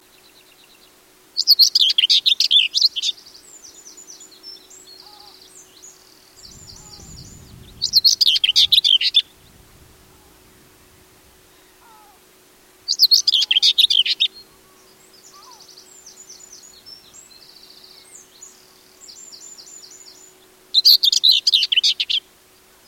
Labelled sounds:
Common Whitethroat (Curruca communis)
- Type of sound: song
- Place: De Cocksdorp, Texel, Noord-Holland, Netherlands
- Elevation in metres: 10
- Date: 2017-05-06 08:00